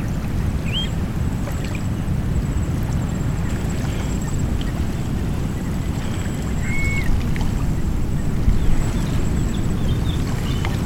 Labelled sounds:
Eastern Osprey (Pandion cristatus)
- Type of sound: call